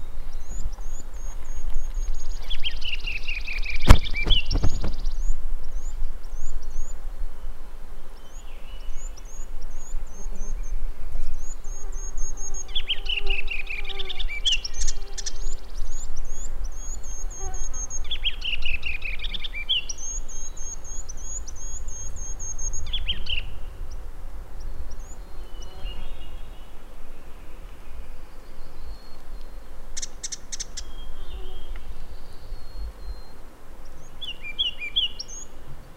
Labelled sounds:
Ruby-crowned Kinglet (Corthylio calendula)